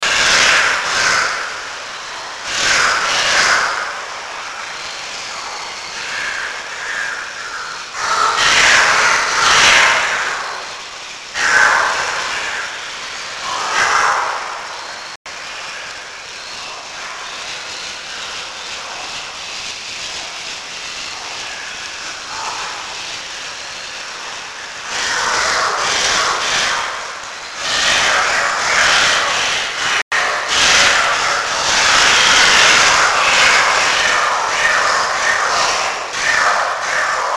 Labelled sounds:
Oilbird (Steatornis caripensis)
- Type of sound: call
- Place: Caripe, Venezuela
- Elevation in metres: 1065
- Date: 2012-07-26
- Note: Calls of several birds inside the Guacharo Cave